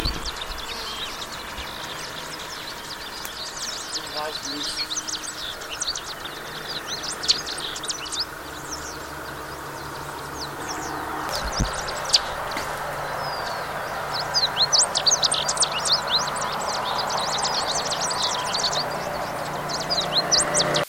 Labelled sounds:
Chestnut-throated Seedeater (Sporophila telasco)
- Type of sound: song
- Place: Pacasmayo, La Libertad, Peru
- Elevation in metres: 110
- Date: 2014-05-15 11:30
- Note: Several birds singing from roadside grasses before we made the turn towards the mountains